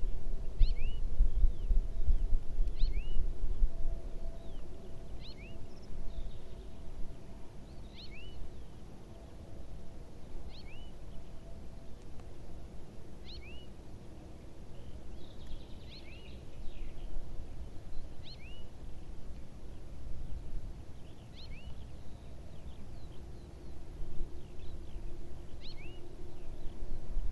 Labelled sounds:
European Greenfinch (Chloris chloris)
- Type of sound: call